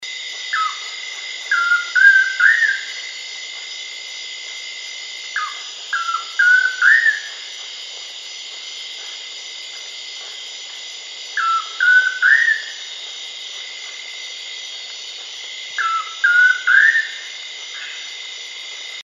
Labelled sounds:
Choco Poorwill (Nyctiphrynus rosenbergi)
- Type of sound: song
- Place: Rio Canandé Reserve, Esmeraldas, Ecuador
- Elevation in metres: 350
- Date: 2004-10-17 18:30